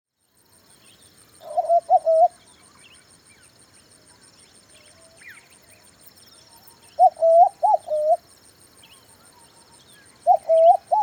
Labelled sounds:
Bar-shouldered Dove (Geopelia humeralis)
- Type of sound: song
- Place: Karumba, Carpentaria Shire, Queensland, Australia
- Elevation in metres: 0
- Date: 2022-02-03 07:00